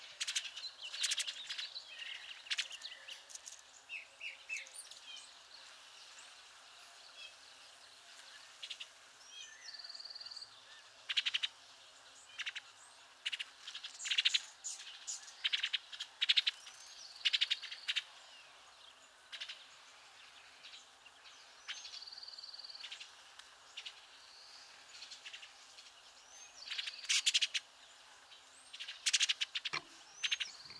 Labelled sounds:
Orchard Oriole (Icterus spurius)
- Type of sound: call
- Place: MEX, Oax, oaxaca Jardin Botanico, Mexico
- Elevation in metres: 1600
- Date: 2021-03-28 06:30